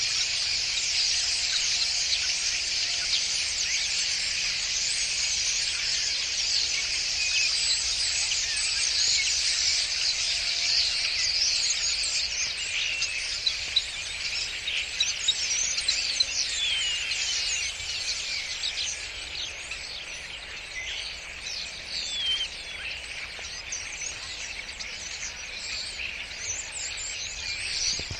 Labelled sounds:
Common Starling (Sturnus vulgaris)